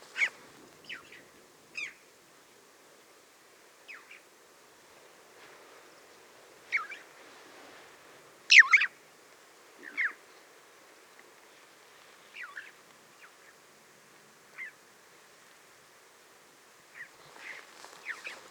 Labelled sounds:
Red-billed Chough (Pyrrhocorax pyrrhocorax)
- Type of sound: call
- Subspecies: centralis
- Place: Chandmani, Khovd, Mongolia
- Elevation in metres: 3400
- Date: 2022-08-28 10:00